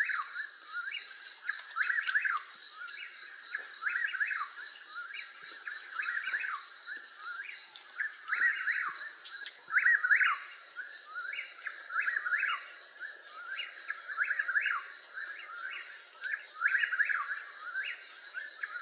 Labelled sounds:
Chuck-will's-widow (Antrostomus carolinensis)
- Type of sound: song